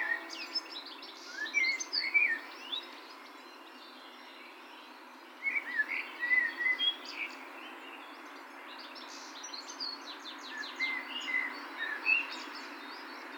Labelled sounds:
Common Blackbird (Turdus merula)